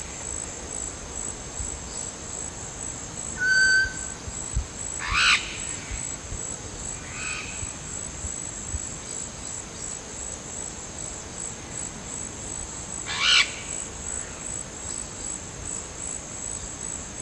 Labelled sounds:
Eclectus Parrot (Eclectus roratus)
- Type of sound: song